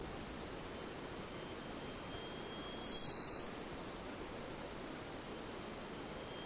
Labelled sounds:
Grey-winged Cotinga (Lipaugus conditus)
- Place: Serra dos Órgãos National Park - RJ, Brazil
- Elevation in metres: 1850
- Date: 2009-03-02 15:35